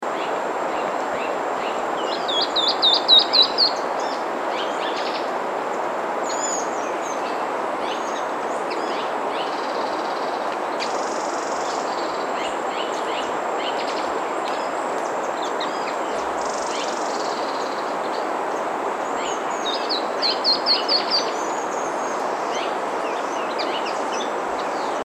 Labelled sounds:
Long-winged Antwren (Myrmotherula longipennis)
- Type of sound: song
- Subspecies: paraensis
- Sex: male
- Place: Novo Progresso, State of Pará, Brazil
- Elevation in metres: 260
- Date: 2019-06-18 06:30